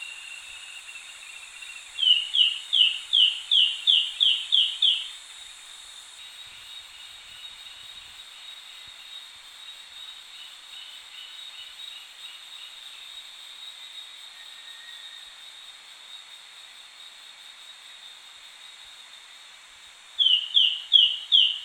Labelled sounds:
Bare-crowned Antbird (Gymnocichla nudiceps)
- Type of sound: song